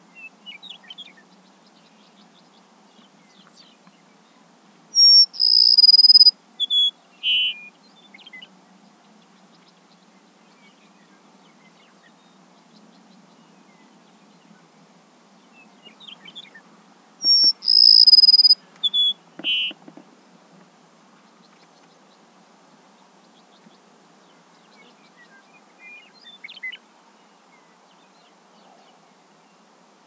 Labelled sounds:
Cassin's Sparrow (Peucaea cassinii)
- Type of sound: song